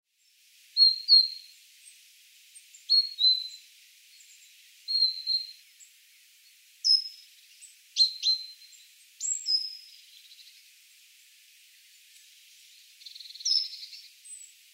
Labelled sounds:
Great Tit (Parus major)
- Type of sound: call
- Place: Clingendael Sterrebos e.o, Wassenaar, ZH, Netherlands
- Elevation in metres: 0
- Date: 2013-10-03 11:00